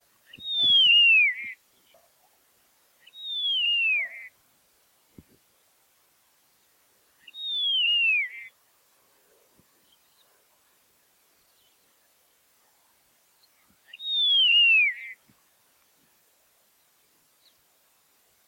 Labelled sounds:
Karoo Long-billed Lark (Certhilauda subcoronata)
- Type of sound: call
- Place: Prins Albert (near Prince Albert), Central Karoo DC, Western Cape, South Africa
- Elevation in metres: 700
- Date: 2015-06-20 08:30
- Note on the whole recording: Recorded on the short walk west of town around the koppies